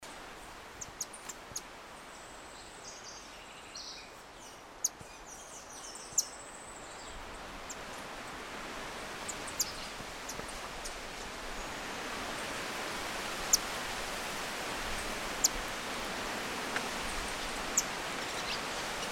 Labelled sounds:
Speckled Tanager (Ixothraupis guttata)
- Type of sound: call
- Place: Altos del Torreón, Altos de Cerro Azul, Panama
- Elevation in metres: 800
- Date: 2011-03-22